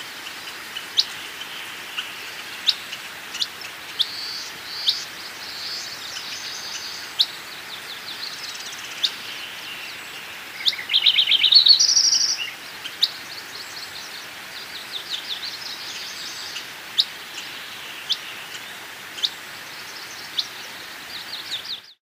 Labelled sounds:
American Dusky Flycatcher (Empidonax oberholseri)
- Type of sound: call